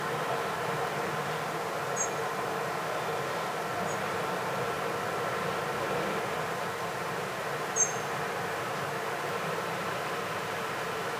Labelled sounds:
European Robin (Erithacus rubecula)
- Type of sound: nocturnal flight call
- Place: Montpellier, Hérault, Occitanie, France
- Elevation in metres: 40
- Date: 2023-03-21 23:30